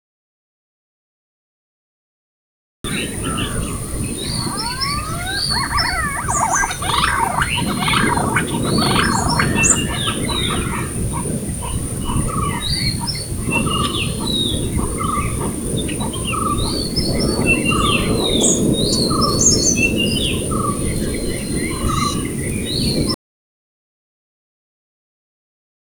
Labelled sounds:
Orange-breasted Green Pigeon (Treron bicinctus)
- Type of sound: song
- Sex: male, uncertain
- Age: adult
- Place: Ezhimala, Kannur, Kerala, India
- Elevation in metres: 70
- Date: 2020-12-25 07:30